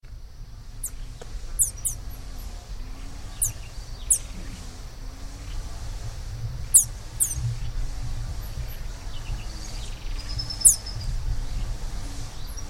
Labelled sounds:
Green-headed Tanager (Tangara seledon)
- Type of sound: call
- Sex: male
- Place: Parque Estadual da Serra Furada, Orleans, Santa Catarina, Brazil
- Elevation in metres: 420
- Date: 2014-07-16 09:00